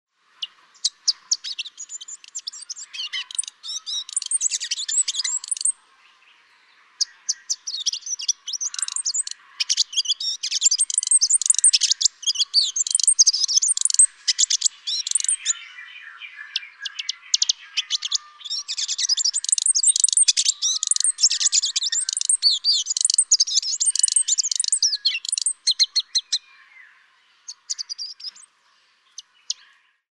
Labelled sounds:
Beautiful Sunbird (Cinnyris pulchellus)
- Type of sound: song
- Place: Janjanbureh, Janjanbureh, Central River, Gambia
- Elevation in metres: 10
- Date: 2018-06-23 13:00